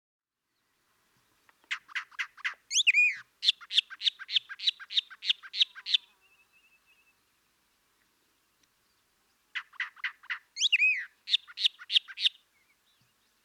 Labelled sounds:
Patagonian Mockingbird (Mimus patagonicus)
- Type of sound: song
- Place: North of Cafayate, Salta, Argentina
- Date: 2013-10-14 10:00